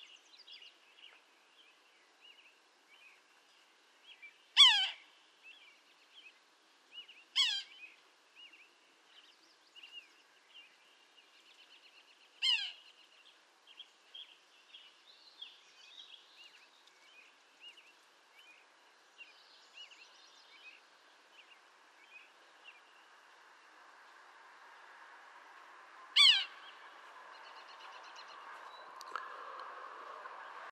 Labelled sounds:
Red-naped Sapsucker (Sphyrapicus nuchalis)
- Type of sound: call